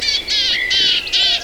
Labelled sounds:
Willow Tit (Poecile montanus)
- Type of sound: call
- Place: Miesbach (near Schliersee), Oberbayern, Bayern, Germany
- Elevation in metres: 1300
- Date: 2019-05-31 07:30